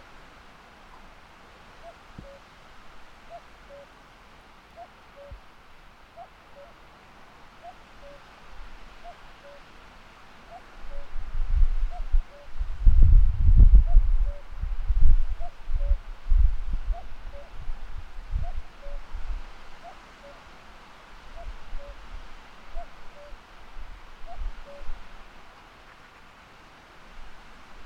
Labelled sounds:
Common Cuckoo (Cuculus canorus)